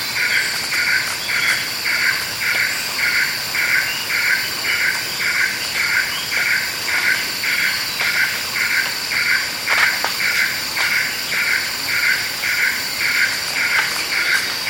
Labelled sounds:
Blue-eared Barbet (Psilopogon duvaucelii)
- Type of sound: call